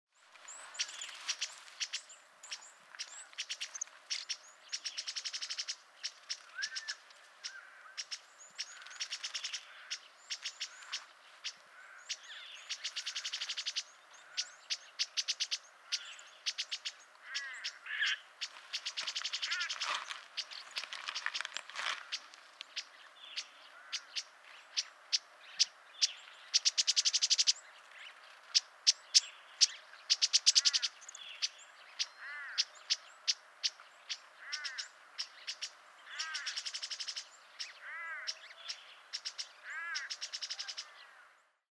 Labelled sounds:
Speckle-fronted Weaver (Sporopipes frontalis)
- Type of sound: call
- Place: Jemma Valley, Ethiopia
- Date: 2015-12-01 16:00
- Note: Near nests